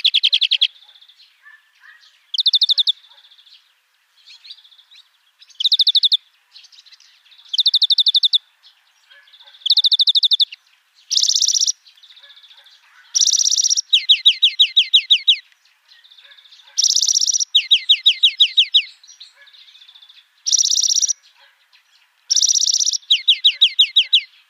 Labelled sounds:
European Greenfinch (Chloris chloris)
- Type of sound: song